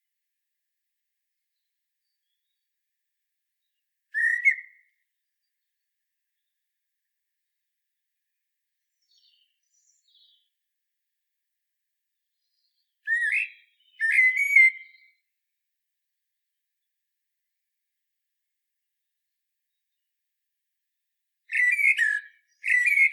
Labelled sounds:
Common Blackbird (Turdus merula)
- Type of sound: song